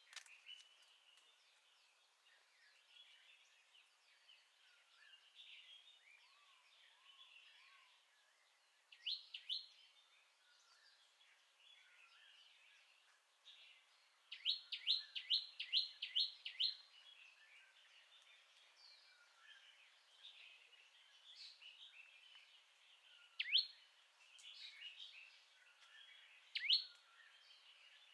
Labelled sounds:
Common Tailorbird (Orthotomus sutorius)
- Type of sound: call